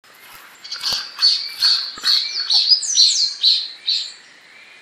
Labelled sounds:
Pale-browed Treehunter (Cichlocolaptes leucophrus)
- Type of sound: song
- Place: Trilha dos Tucanos, Tapirai, São Paulo, Brazil
- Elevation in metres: 750
- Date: 2018-09-10 6:49